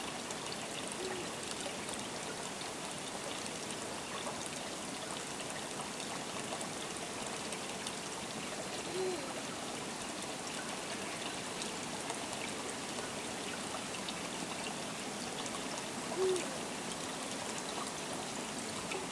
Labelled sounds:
Eurasian Eagle-Owl (Bubo bubo)
- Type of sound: song
- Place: Tierra de Barros (near Hornachos), Badajoz, Extremadura, Spain
- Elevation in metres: 550
- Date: 2020-05-19 22:30